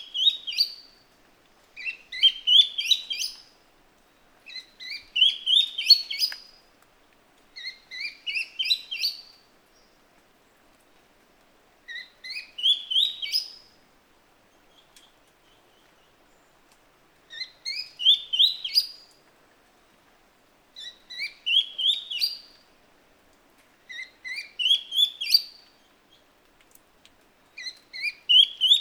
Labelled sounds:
Grey-throated Leaftosser (Sclerurus albigularis)